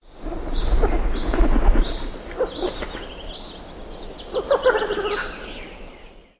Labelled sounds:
Black Grouse (Lyrurus tetrix)
- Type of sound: call
- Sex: female
- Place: Muurame, Central Finland, Finland
- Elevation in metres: 160
- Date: 2009-05-25 07:00